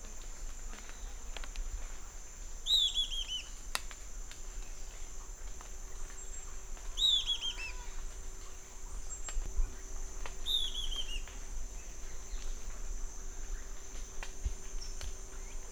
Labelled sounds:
Euler's Flycatcher (Lathrotriccus euleri)
- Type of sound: song